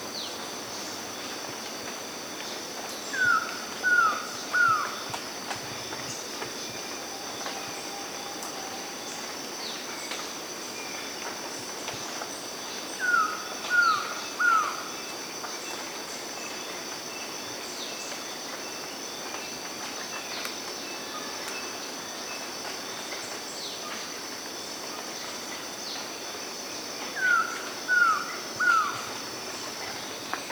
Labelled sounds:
Black-throated Trogon (Trogon rufus)
- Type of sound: song